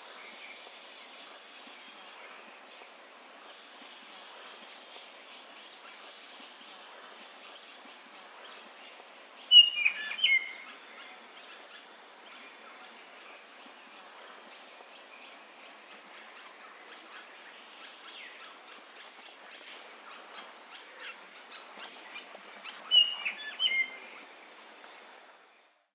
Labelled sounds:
Waller's Starling (Onychognathus walleri)